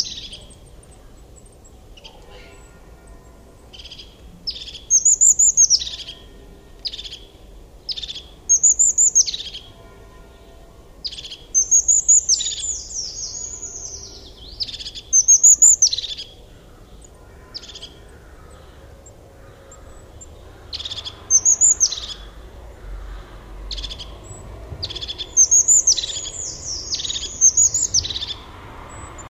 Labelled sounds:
European Crested Tit (Lophophanes cristatus)
- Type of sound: song